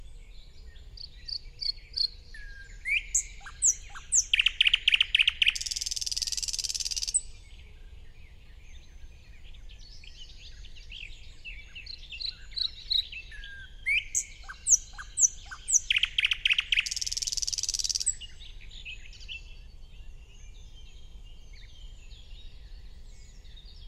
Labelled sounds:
Thrush Nightingale (Luscinia luscinia)
- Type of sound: song
- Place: Veckholms skjutfält, Uppland, Sweden
- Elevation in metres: 40
- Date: 2020-05-26 10:24
- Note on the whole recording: SNR 63dB(ISO/ITU). Obs på Artportalen